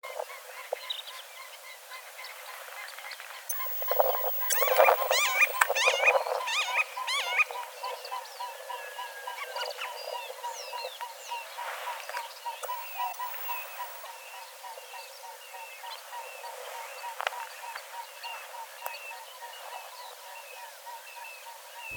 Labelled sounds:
Mute Swan (Cygnus olor)
- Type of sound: noise of wings
- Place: Kazaly District, Kyzylorda Province, Kazakhstan
- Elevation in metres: 90
- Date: 2014-05-16 05:30